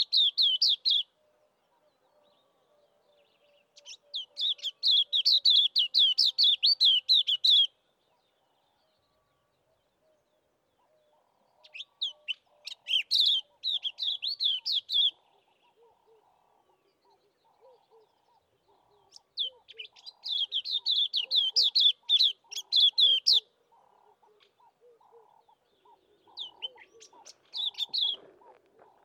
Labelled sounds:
Cape White-eye (Zosterops virens)
- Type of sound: song